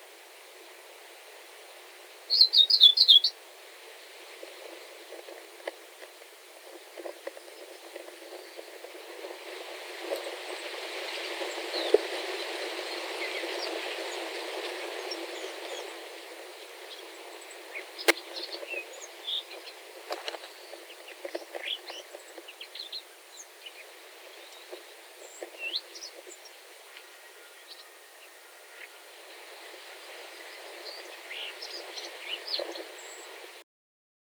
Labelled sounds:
Common Whitethroat (Curruca communis)